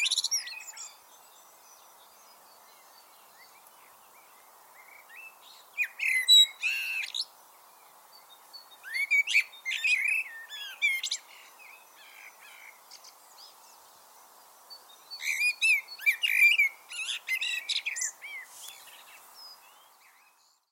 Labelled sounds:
Common Blackbird (Turdus merula)
- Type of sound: song